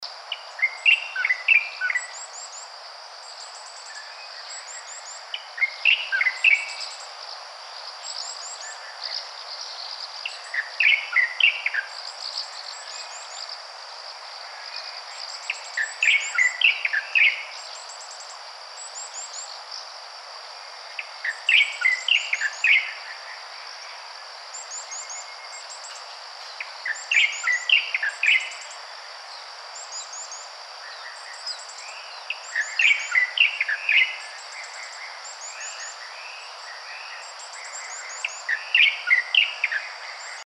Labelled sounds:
Light-vented Bulbul (Pycnonotus sinensis)
- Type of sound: song
- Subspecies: formosae
- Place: Heping District, Taichung City, Taiwan
- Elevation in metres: 800
- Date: 2014-05-08 12:34